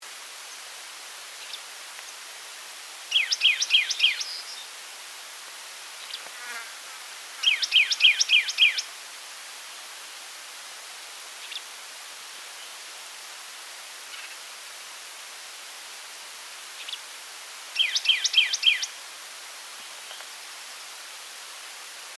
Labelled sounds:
Juniper Titmouse (Baeolophus ridgwayi)
- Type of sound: song
- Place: Mormon Pass, Sheep Range, Clark County, Nevada, United States
- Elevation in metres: 2100
- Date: 2018-04-25 09:00